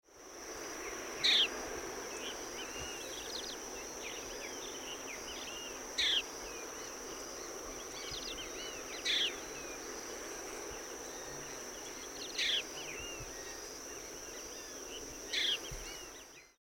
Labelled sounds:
Masked Yellowthroat (Geothlypis aequinoctialis)
- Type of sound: call
- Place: Awala-Yalimapo, digue, French Guiana
- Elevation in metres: 2
- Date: 2007-08-27
- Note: natural recording, calls of a male